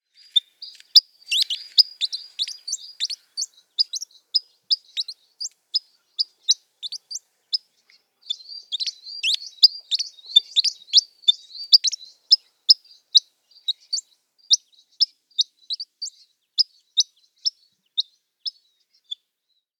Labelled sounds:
Eastern Spinebill (Acanthorhynchus tenuirostris)
- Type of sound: song
- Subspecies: tenuirostris
- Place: Barren Grounds, New South Wales, Australia
- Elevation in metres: 600
- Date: 2017-07-17 10:00